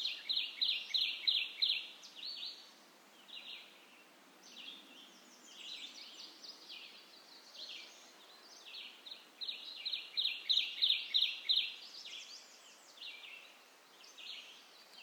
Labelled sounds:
Kentucky Warbler (Geothlypis formosa)
- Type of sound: song